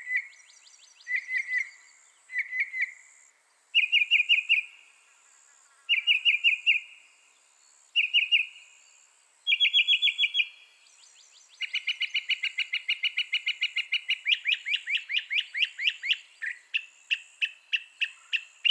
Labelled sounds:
Northern Mockingbird (Mimus polyglottos)
- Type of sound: song